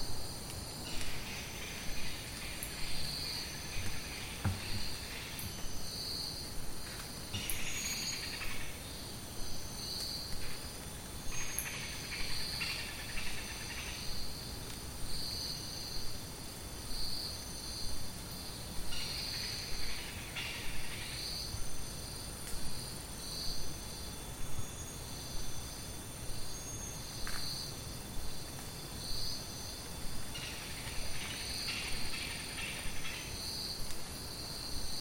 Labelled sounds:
Bay Woodpecker (Blythipicus pyrrhotis)
- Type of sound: call